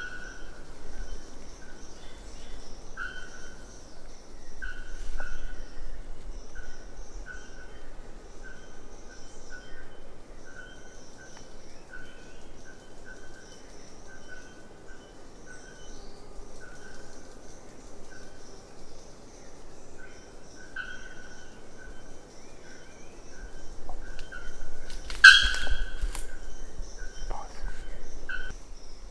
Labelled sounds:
Bare-throated Bellbird (Procnias nudicollis)
- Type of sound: song